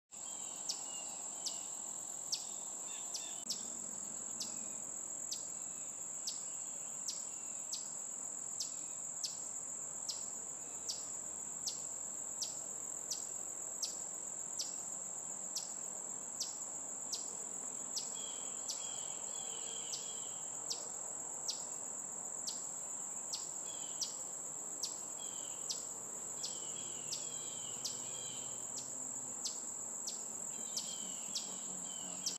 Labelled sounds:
Swainson's Warbler (Limnothlypis swainsonii)
- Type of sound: call
- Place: Highland Road Observatory, Baton Rouge, East Baton Rouge Parish, Louisiana, United States
- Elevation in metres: 10
- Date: 2015-08-29 08:00